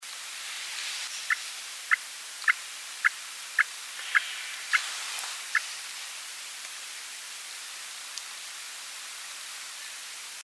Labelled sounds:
Junin Grebe (Podiceps taczanowskii)
- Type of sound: call
- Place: Lago Junin, Junin dept., Peru
- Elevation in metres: 4100
- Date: 2012-06-14 10:45
- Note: Natural vocalizations from a a pair (different individuals from other cut from this date). This vocalization may be a contact call used between members of a pair when they surface from diving. In open water of Lago Junin. Recording lifted from video